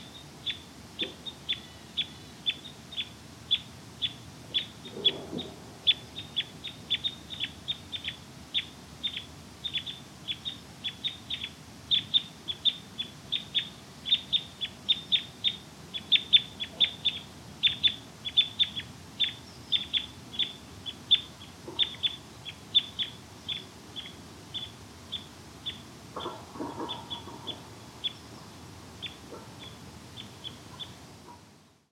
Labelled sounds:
Parrot Crossbill (Loxia pytyopsittacus)
- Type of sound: flight call